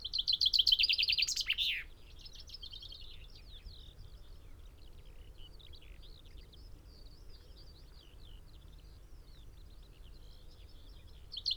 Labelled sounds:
Common Chaffinch (Fringilla coelebs)